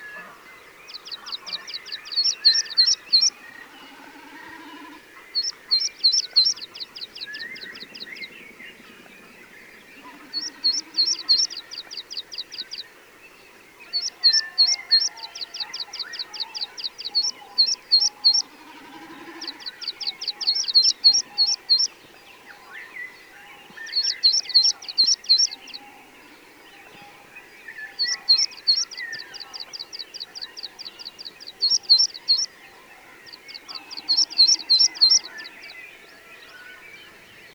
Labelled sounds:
Meadow Pipit (Anthus pratensis)
- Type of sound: song